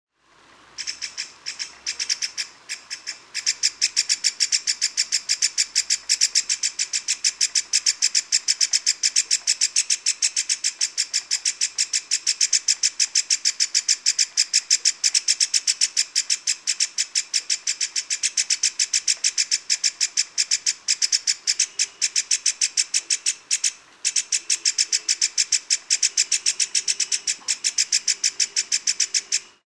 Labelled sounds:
Rufous Sibia (Heterophasia capistrata)
- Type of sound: call
- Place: Chopta, Kedarnath NP, Uttarakhand, India
- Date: 2019-04-18 13:30